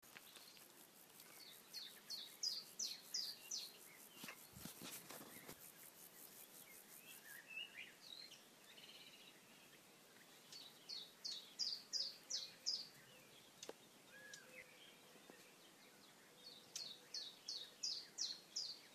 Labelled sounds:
Common Chiffchaff (Phylloscopus collybita)
- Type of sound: song
- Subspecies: unclear
- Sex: male
- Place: Snaim Stram Upper Hermon, Israel
- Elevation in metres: 1400
- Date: 2013-05-01 11:00
- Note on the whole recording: This recording is of a Chiffchaf, one of 12 very territorial birds seen in Snaim stream in the Uppr Hermon mountain (near Man pool) these out of range birds are very territorial found on 29.4.13 by Noam Weiss and Yoav Perlman and were supposed to be Phylloscopus sindianus (Sp. that breeds in Turkey) it is now quite cleer that thise are not Mountain Chiffchafs but still Sub Sp. is not clear